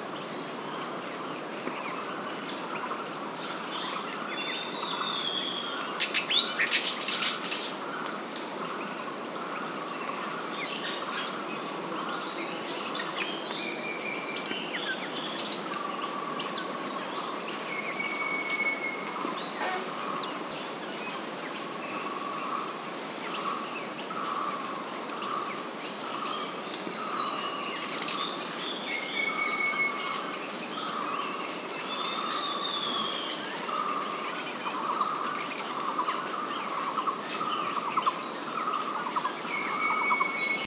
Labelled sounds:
Hainan Blue Flycatcher (Cyornis hainanus)
- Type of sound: song